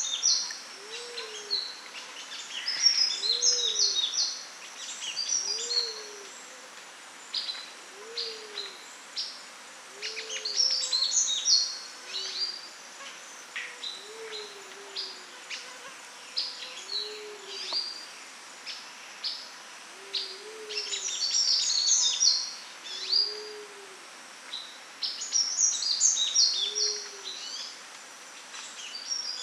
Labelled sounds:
Black Sunbird (Leptocoma aspasia)
- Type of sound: call, song
- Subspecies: aspasia
- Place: Wario-Wogamush Plains, East Sepik Province, Papua New Guinea
- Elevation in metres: 50
- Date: 2011-03-01 10:15
- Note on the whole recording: Two males in canopy of 'mixed swamp forest'